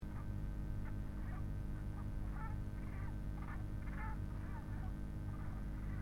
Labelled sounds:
Brant Goose (Branta bernicla)
- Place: Arrondissement de Lisieux (near Petiville), Calvados, Normandie, France
- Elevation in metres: 20
- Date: 2023-12-05 23:30